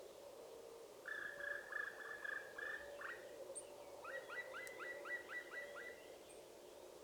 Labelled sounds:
Black Woodpecker (Dryocopus martius)
- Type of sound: call, flight call
- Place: Lagarde-d'Apt, Vaucluse, Provence-Alpes-Côte d'Azur, France
- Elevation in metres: 1000
- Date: 2020-04-10 07:00